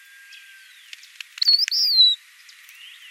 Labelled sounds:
White-winged Black Tyrant (Knipolegus aterrimus)
- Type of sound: call
- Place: Upper Sorata valley, La Paz, Bolivia
- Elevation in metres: 3500
- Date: 2015-05-14 08:00
- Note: Bird calling mid sallie